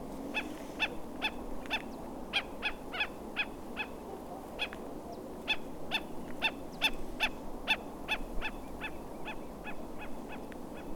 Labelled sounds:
White-backed Stilt (Himantopus melanurus)
- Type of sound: flight call
- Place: Arroyo Ludueña, Funes, Santa Fe, Argentina
- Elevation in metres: 20
- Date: 2022-08-19 18:00
- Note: Pequeño grupo sobrevolando el Arroyo Ludueña